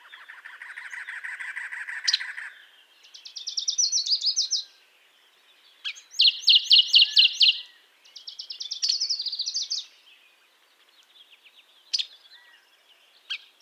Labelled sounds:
Canyon Towhee (Melozone fusca)
- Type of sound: song